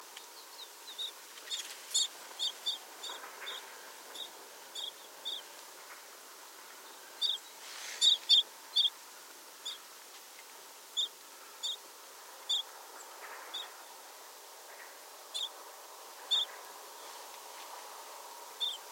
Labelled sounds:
Tibetan Rosefinch (Carpodacus roborowskii)
- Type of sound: call, flight call
- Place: Hainan Zangzuzizhizhou, Qinghai Sheng, China
- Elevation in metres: 4600
- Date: 2016-06-16 08:00